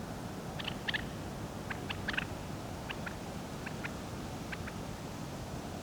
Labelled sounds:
Common Moorhen (Gallinula chloropus)
- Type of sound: nocturnal flight call
- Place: Forêt de Sénart (near Draveil), Essonne, Île-de-France, France
- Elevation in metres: 90
- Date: 2018-04-26 03:23